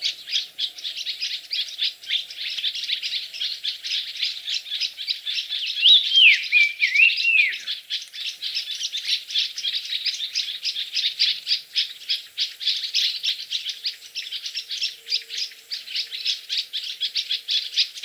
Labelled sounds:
Common Bulbul (Pycnonotus barbatus)